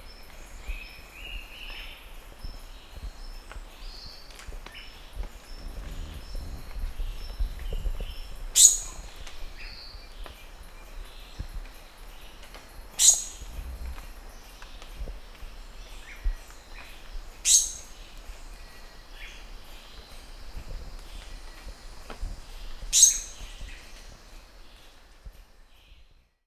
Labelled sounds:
Black-cheeked Gnateater (Conopophaga melanops)
- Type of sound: call